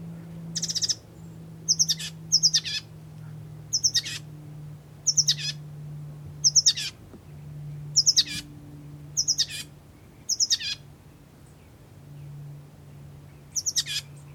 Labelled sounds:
Oak Titmouse (Baeolophus inornatus)
- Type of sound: song